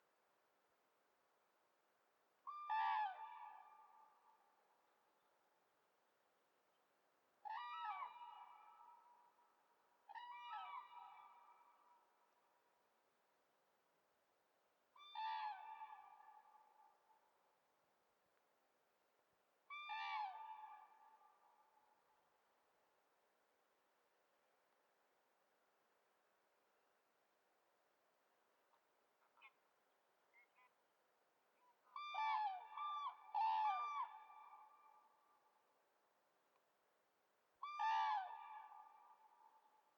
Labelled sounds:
Common Crane (Grus grus)
- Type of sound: call
- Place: Gnesta Municipality, Södermanlands län, Sweden
- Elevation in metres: 70
- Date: 2017-03-26 08:30